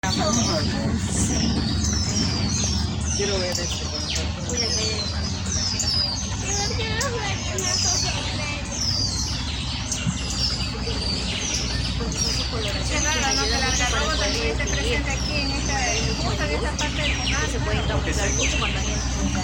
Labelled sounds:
Scrub Blackbird (Dives warczewiczi)
- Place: Charapoto (near San Jacinto), Cantón de Portoviejo, Manabí, Ecuador
- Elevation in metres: 10
- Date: 2022-08-27 11:18
- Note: Hábitat: Río Portoviejo, Bosque de manglar